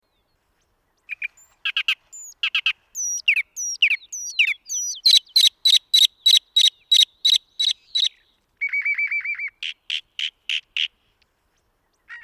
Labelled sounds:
Patagonian Mockingbird (Mimus patagonicus)
- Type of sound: song
- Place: Sierra Baguales, XII Region, Chile
- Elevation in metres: 850
- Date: 2012-11-15 07:45
- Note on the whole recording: natural vocalizations; song from one of four birds singing in the area. Perched on top of a medium-sized bush in a moderately open area